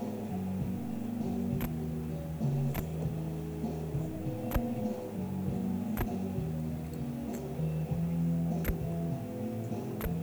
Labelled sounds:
Poecilimon inflatus
- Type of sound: calling song